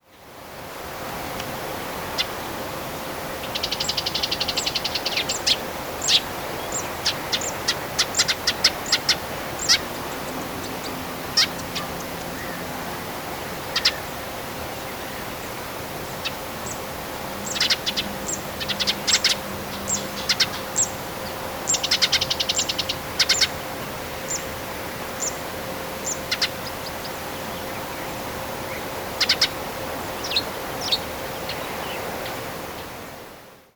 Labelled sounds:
Eurasian Tree Sparrow (Passer montanus)
- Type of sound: call
- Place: Marjal dels Moros (Sagunt), Valencia, Comunidad Valenciana, Spain
- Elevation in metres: 0
- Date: 2020-06-11 06:45